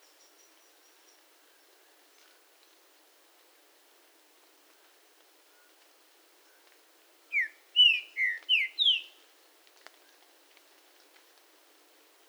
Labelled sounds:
Green-winged Saltator (Saltator similis)
- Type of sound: song